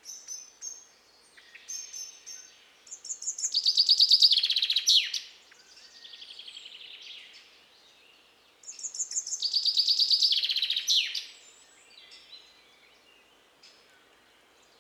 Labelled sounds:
Common Chaffinch (Fringilla coelebs)
- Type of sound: song